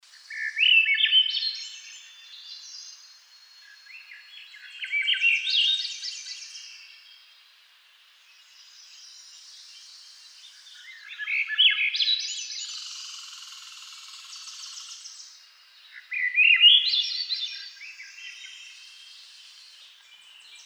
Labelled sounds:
Swainson's Thrush (Catharus ustulatus)
- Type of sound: song
- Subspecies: swainsoni
- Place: Moberly Lake Provincial Park, near Chetwynd, British Columbia, Canada
- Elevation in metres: 700
- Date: 2014-06-20 07:49
- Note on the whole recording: Individual No 1 recorded today